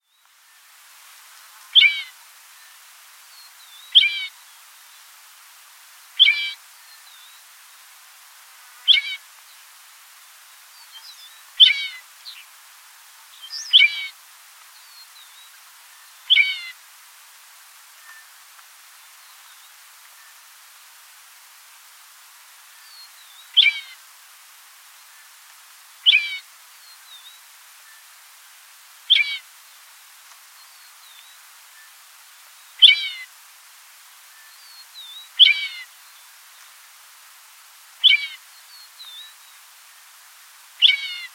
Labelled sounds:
Cape Longclaw (Macronyx capensis)
- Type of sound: call
- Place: Port Alfred, Western District, Eastern Cape, South Africa
- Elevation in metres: 0
- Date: 2018-09-27 09:28
- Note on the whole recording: Calling from a fence post in the middle of a field